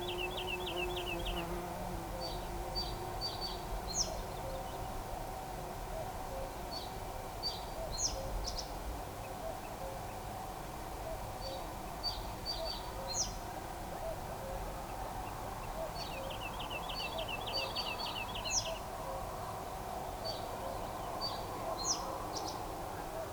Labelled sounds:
Common Reed Bunting (Emberiza schoeniclus)
- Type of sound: song